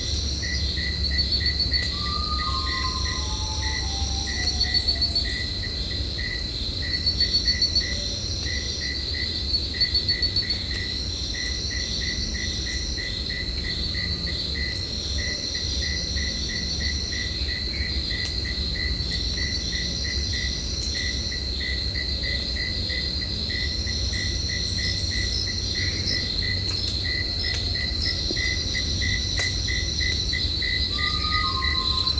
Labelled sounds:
Common Potoo (Nyctibius griseus)
- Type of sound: song